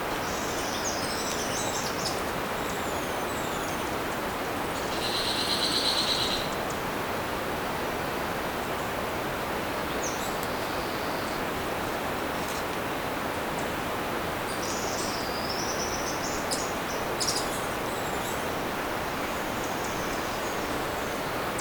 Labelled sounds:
Variegated Bristle Tyrant (Pogonotriccus poecilotis)
- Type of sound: call